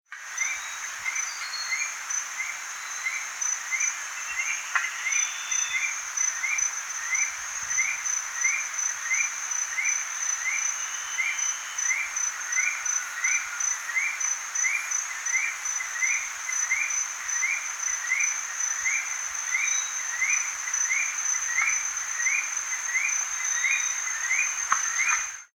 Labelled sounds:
Rusty-breasted Nunlet (Nonnula rubecula)